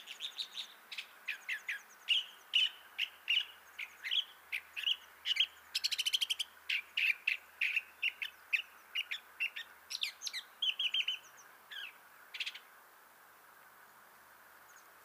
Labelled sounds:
California Thrasher (Toxostoma redivivum)
- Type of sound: song